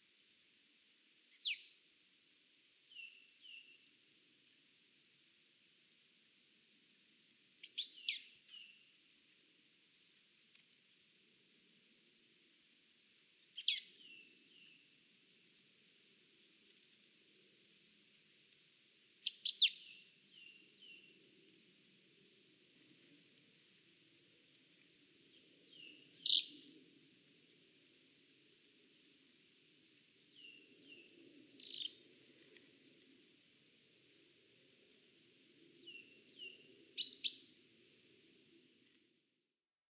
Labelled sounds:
Goldcrest (Regulus regulus)
- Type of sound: song